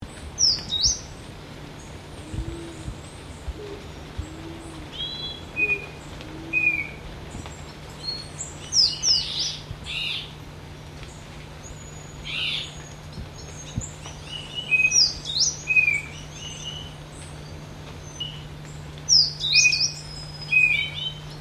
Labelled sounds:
Cabanis's Seedeater (Amaurospiza concolor)
- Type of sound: song
- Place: Cerro Gaital, Anton, Cocle, Panama
- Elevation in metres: 700
- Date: 2007-07-10 9:00
- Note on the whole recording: A rather rare species in the area